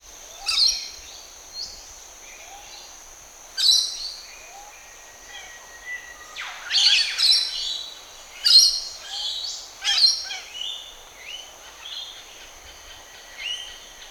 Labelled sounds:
Scaly-breasted Lorikeet (Trichoglossus chlorolepidotus)
- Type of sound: call
- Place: North Maleny, Sunshine Coast Regional, Queensland, Australia
- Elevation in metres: 240
- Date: 2017-01-03 06:00
- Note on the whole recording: Calls from perched birds